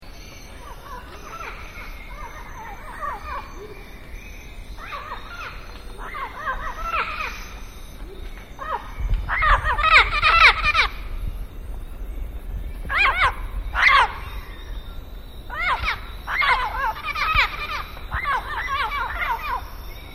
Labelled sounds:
Yellow-crowned Amazon (Amazona ochrocephala)
- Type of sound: flight call
- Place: Km 6 on road to Warnes, Riberalta, Beni, Bolivia
- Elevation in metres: 135
- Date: 1994-03-30 6:30